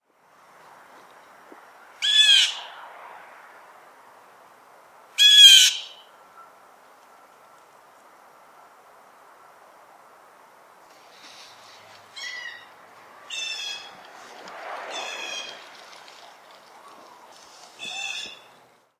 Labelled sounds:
Blue Jay (Cyanocitta cristata)
- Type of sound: call
- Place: Logan, Cache County, Utah, United States
- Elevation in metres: 1400
- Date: 2013-11-23 11:34
- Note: Vagrant, rare in this area. eBird checklist